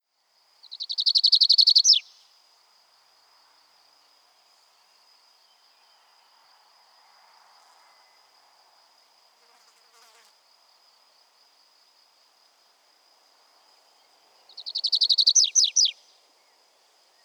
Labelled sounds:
Tree Pipit (Anthus trivialis)
- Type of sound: song
- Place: Payrin-Augmontel, Tarn, Occitanie, France
- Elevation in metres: 320
- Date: 2020-05-21 16:00
- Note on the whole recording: Same bird as XC563649, XC563650, XC563651 and XC563706. High-pass filtered (1500Hz, 12dB)